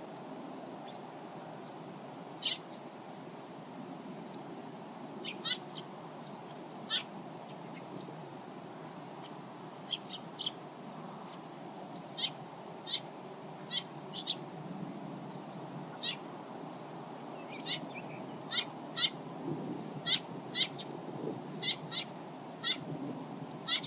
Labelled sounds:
Eurasian Tree Sparrow (Passer montanus)